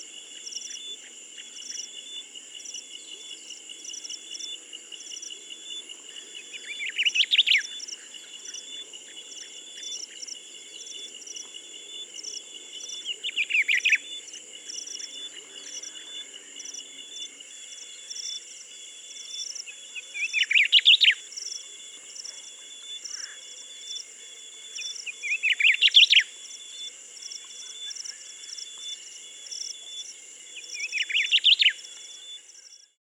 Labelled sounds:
Whistling Cisticola (Cisticola lateralis)
- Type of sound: song